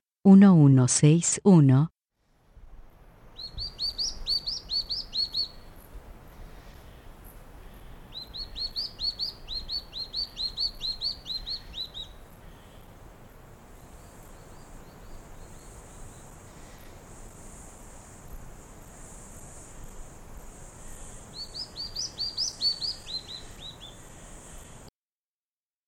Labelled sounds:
Spot-backed Antbird (Hylophylax naevius)